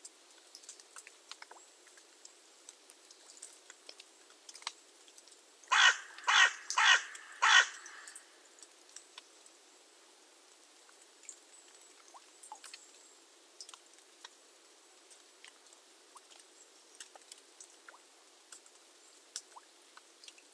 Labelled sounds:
Hooded Crow (Corvus cornix)
- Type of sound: call